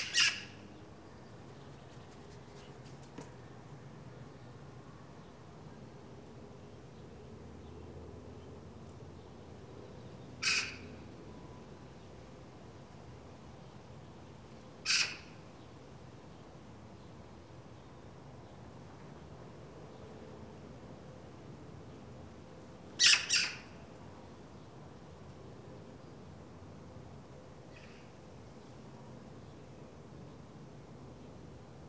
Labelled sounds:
Eurasian Magpie (Pica pica)
- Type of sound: call